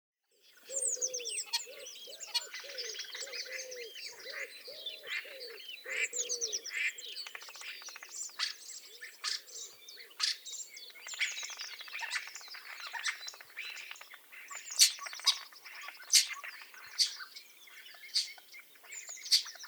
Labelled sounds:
Common Starling (Sturnus vulgaris)
- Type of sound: song
- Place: Helgøya, Ringsaker, Hedmark, Norway
- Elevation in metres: 280
- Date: 2016-04-26 06:00